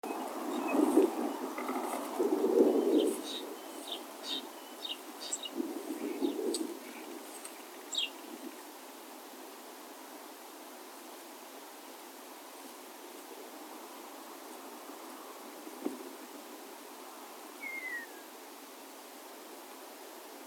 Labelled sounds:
Common Starling (Sturnus vulgaris)
- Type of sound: call, song
- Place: Augsburg, Siebenbrunn, wagu.wis, Germany
- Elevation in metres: 500
- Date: 2017-04-23 16:00